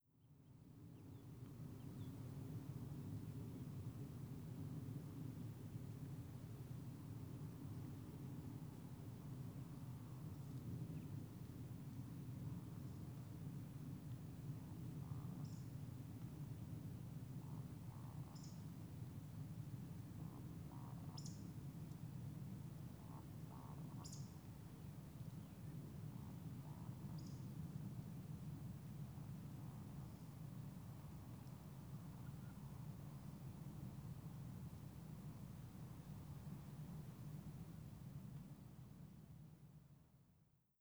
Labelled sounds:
Eurasian Woodcock (Scolopax rusticola)
- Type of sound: song
- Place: Naturpark Stromberg-Heuchelberg, Baden-Württemberg, Germany
- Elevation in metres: 300
- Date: 2023-05-28 22:06